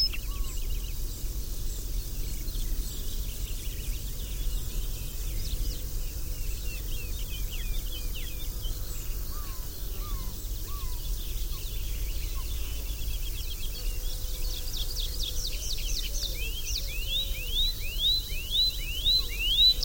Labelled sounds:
Tree Pipit (Anthus trivialis)
- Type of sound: song